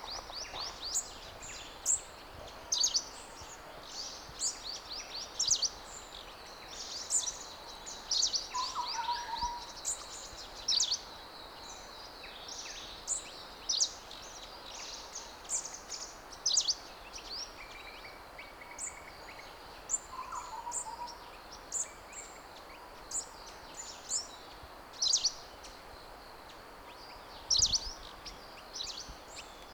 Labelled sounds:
Green Warbler (Phylloscopus nitidus)
- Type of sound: call
- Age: adult
- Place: Haldummulla (near Miriyabedde), Badulla, Uva Province, Sri Lanka
- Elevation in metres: 1000
- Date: 2019-12-28 17:00